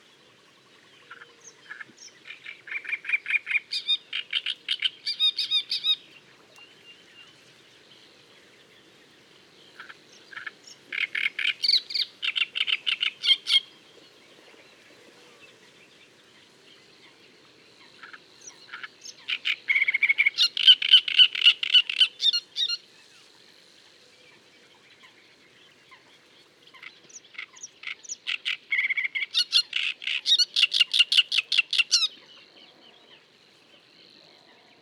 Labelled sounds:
Great Reed Warbler (Acrocephalus arundinaceus)
- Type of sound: song
- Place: côte d'or, France
- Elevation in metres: 260
- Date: 2020-05-14 07:30